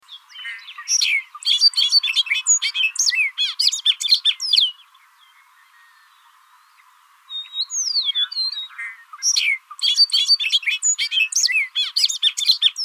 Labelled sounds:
Bobolink (Dolichonyx oryzivorus)
- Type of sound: song
- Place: Cattail Pond, Larimer Co., Colorado, United States
- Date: 2007-06-09 05:45
- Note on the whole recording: song while perched